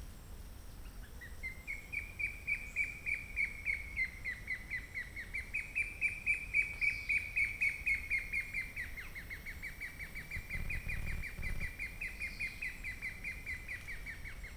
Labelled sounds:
Cocoa Woodcreeper (Xiphorhynchus susurrans)
- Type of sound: song